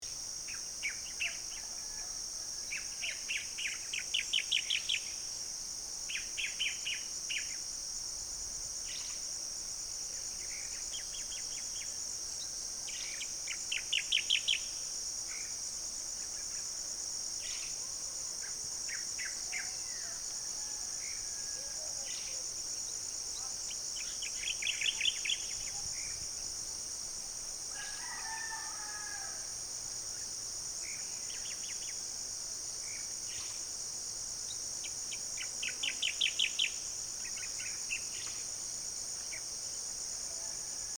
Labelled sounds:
Tawny Grassbird (Cincloramphus timoriensis)
- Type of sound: song
- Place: Mindanao; Zamboanga, Cabo Negro, Philippines
- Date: 2009-12-10
- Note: Previously published on AVoCet as AV8081. Certainty: 100%. ID determined by: seen. GPS: estimate